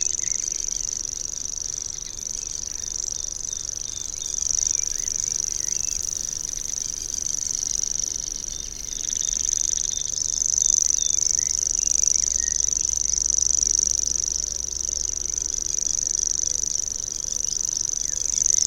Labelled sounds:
Sedge Warbler (Acrocephalus schoenobaenus)
- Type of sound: song